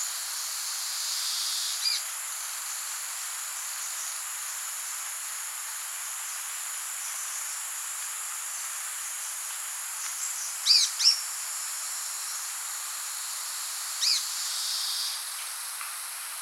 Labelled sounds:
Plain Sunbird (Anthreptes simplex)
- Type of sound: begging call